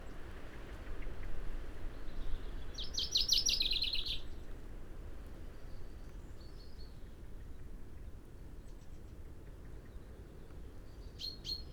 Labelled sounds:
Common Chaffinch (Fringilla coelebs)
- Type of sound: song
- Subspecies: coelebs
- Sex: male
- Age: adult
- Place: Ryedale District (near West Lutton), North Yorkshire, England, United Kingdom
- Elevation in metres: 100
- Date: 2021-02-17 07:33
- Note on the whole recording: Chaffinch song ... dpa 4060s in parabolic to MixPre3 ... not edited ... background noise ... rain on parabolic